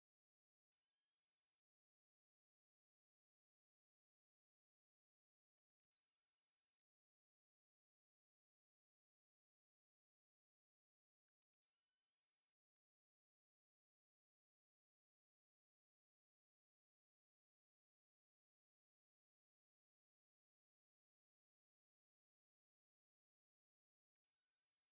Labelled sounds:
Eurasian Pygmy Owl (Glaucidium passerinum)
- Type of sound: begging call, call
- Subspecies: passerinum
- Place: Gmina Augustów (near Augustów), augustowski, podlaskie, Poland
- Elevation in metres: 120
- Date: 2020-03-22 5:00